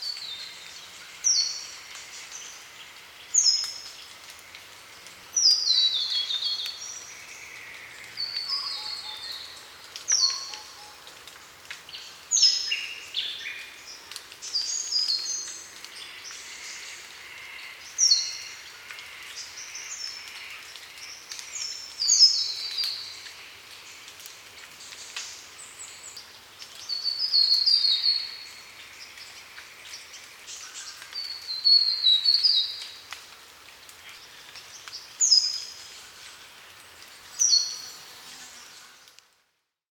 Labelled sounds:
Scarlet Myzomela (Myzomela sanguinolenta)
- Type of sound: song